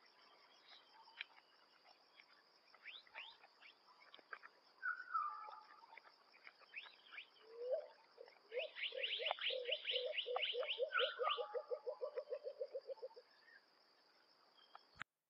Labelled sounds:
Black Cuckoo-Dove (Turacoena modesta)
- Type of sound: song